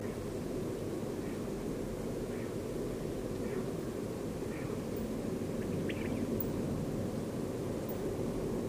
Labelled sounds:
Common Quail (Coturnix coturnix)
- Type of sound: call, nocturnal flight call
- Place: Driel, Overbetuwe, Gelderland, Netherlands
- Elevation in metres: 10
- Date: 2018-05-08 03:45